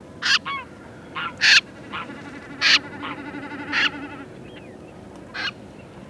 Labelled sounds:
Common Snipe (Gallinago gallinago)
- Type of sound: flight call
- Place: Wheldrake Ings NR, York, England, United Kingdom
- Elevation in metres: 10
- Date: 2022-04-08 05:00
- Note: taking off from flooded field; unmodified recording